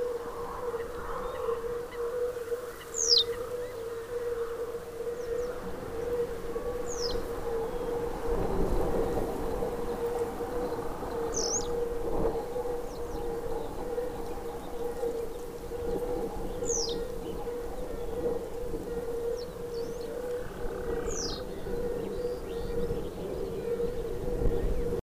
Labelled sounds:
Western Yellow Wagtail (Motacilla flava)
- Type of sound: song